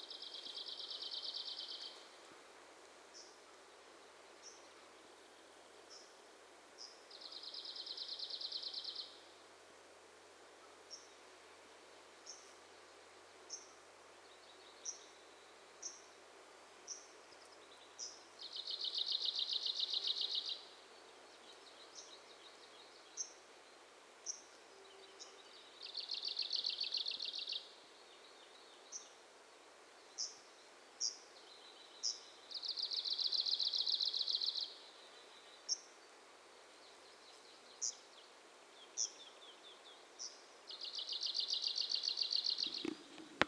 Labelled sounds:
Arctic Warbler (Phylloscopus borealis)